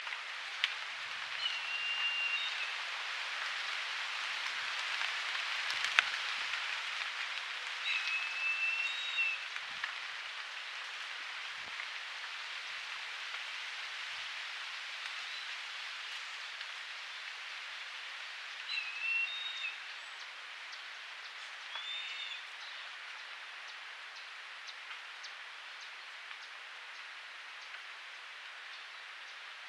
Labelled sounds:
Black-collared Hawk (Busarellus nigricollis)
- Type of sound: song
- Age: juvenile
- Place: Route de Guatemala (Kourou), French Guiana
- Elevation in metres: 10
- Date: 2018-03-06 11:30